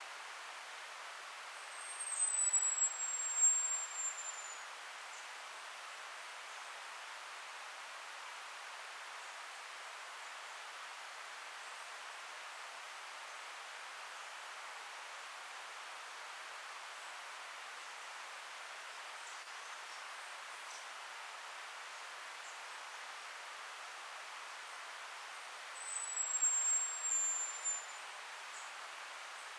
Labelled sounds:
Barred Fruiteater (Pipreola arcuata)
- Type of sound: song
- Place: Apaya, Satipo Province, Junin, Peru
- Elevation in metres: 2600
- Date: 2018-03-08 09:30